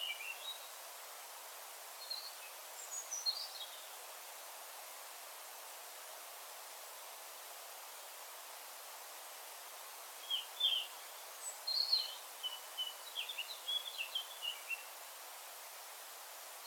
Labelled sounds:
European Robin (Erithacus rubecula)
- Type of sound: song